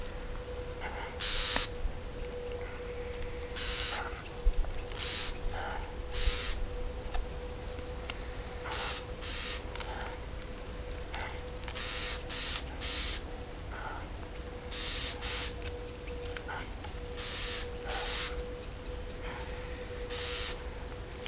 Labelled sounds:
Common Whitethroat (Curruca communis)
- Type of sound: alarm call
- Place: Ervedal, Avis, Portalegre, Portugal
- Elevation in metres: 200
- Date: 2023-08-24 08:30
- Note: Alarm call recorded, trrrreee, seen a brown bird briefly, Id by the call. Editing: High-pass filter